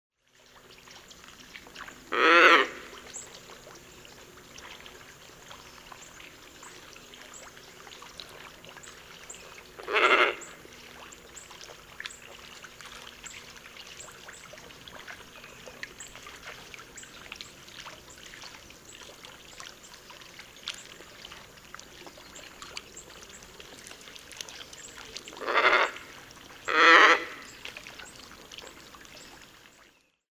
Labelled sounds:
Glossy Ibis (Plegadis falcinellus)
- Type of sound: call
- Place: Salt Lake WMA, Mims, Brevard County, Florida, United States
- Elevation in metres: 0
- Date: 2017-12-07 09:44
- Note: two actively feeding Glossy Ibis with wading bird feeding flock